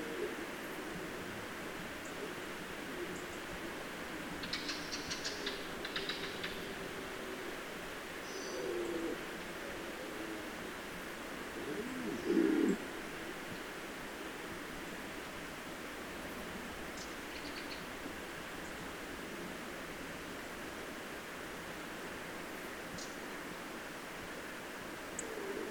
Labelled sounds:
Ring Ouzel (Turdus torquatus)
- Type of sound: call